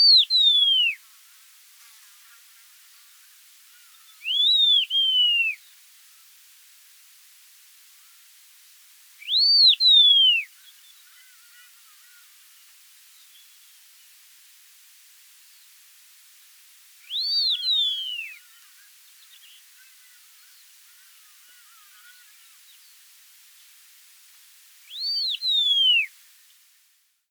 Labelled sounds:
Agulhas Long-billed Lark (Certhilauda brevirostris)
- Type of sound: song